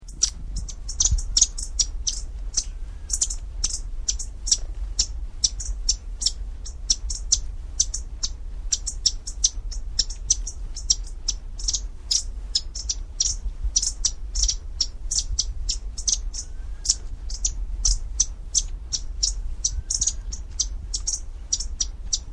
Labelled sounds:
Pale-legged Warbler (Myiothlypis signata)
- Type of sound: call
- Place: Cerro Bufete, Chuquisaca, Bolivia
- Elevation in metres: 1500
- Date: 1992-03-21
- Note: These calls are less than 100% certain. On the western slope, in a narrow valley with dense and humid shrubland. Midday